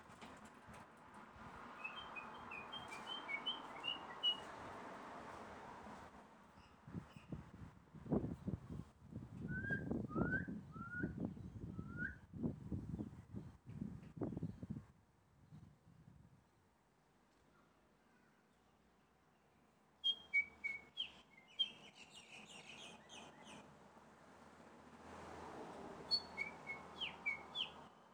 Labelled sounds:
Common Myna (Acridotheres tristis)
- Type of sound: song